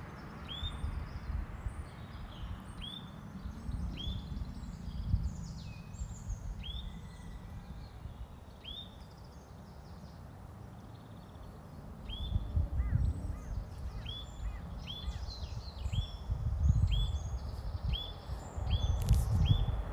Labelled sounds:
Eurasian Nuthatch (Sitta europaea)
- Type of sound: call
- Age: adult
- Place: Oakham, Rutland, England, United Kingdom
- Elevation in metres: 110
- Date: 2023-04-02 11:30
- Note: Calls from bird in conifer near edge of town